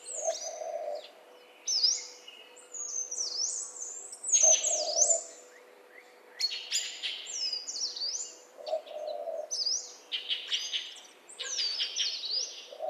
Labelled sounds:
Yellow-browed Warbler (Phylloscopus inornatus)